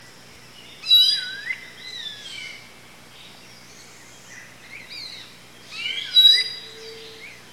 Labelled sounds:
Brown-backed Solitaire (Myadestes occidentalis)
- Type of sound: call
- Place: Gomez Farias area, Tamaulipas, Mexico
- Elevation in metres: 100
- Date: 2000-06-05 10:00
- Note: ID certainty 100%. (Archiv. tape 104 side A track 41 seq. B)